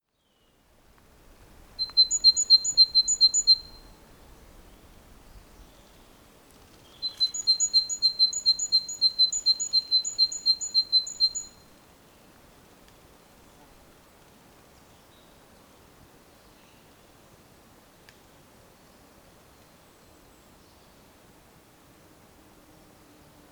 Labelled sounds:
Great Tit (Parus major)
- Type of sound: song
- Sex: male
- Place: Naturpark Stromberg-Heuchelberg, Baden-Württemberg, Germany
- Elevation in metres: 280
- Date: 2017-04-09 17:17
- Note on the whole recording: Perched in a dense patch of saplings. Deciduous forest